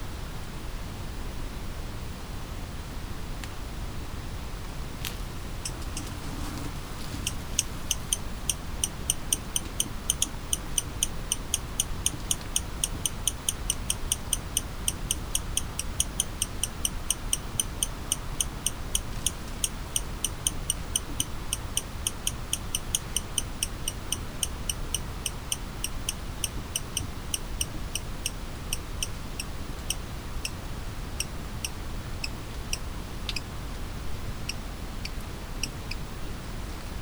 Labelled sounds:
Purple-throated Sunangel (Heliangelus viola)
- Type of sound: song